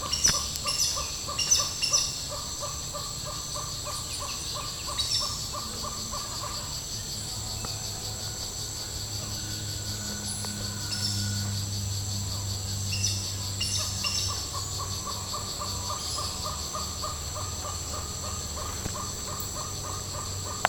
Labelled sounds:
Collared Aracari (Pteroglossus torquatus)
- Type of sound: call
- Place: La Selva Biological Station, Costa Rica
- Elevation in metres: 50
- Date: 2018-03-13 07:00